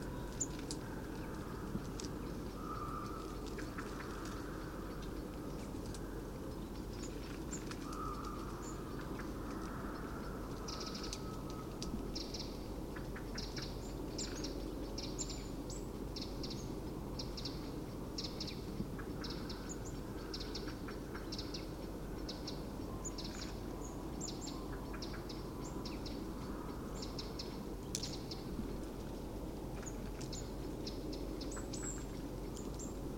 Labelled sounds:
Long-tailed Tit (Aegithalos caudatus)
- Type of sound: call